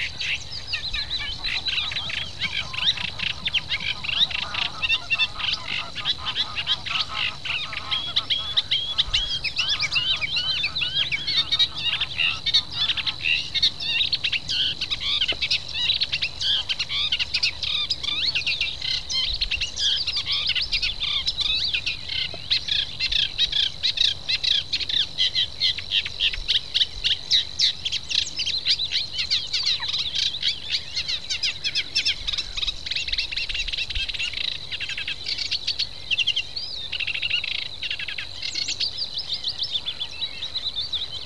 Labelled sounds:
Eurasian Reed Warbler (Acrocephalus scirpaceus)
- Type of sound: song